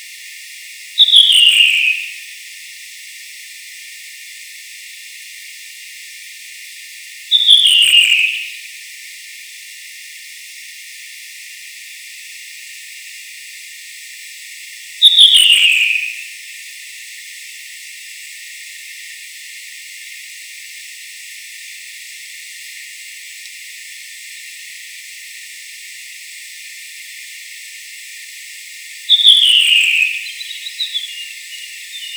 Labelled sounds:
Redwing (Turdus iliacus)
- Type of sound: song